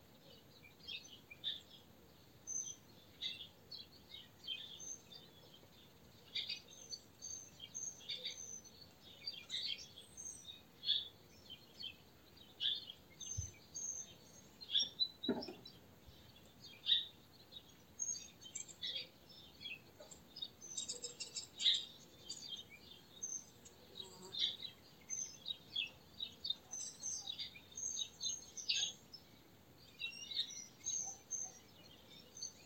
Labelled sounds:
House Sparrow (Passer domesticus)
- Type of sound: call